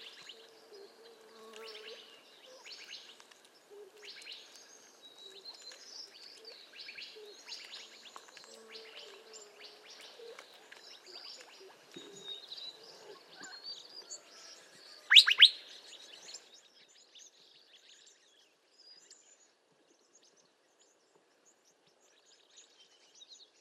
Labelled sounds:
Curve-billed Thrasher (Toxostoma curvirostre)
- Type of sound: call